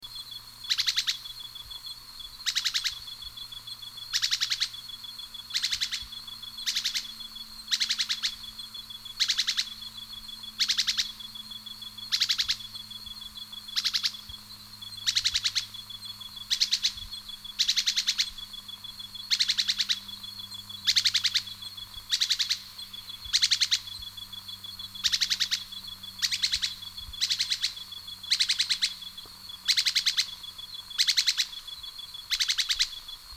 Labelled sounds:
Spix's Spinetail (Synallaxis spixi)
- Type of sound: song
- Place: Monte Alegre, Telêmaco Borba, Paraná, Brazil
- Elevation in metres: 850
- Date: 2012-03-30 07:00
- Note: in eucalyptus undestory - FNJV 29472 - Casa da Floresta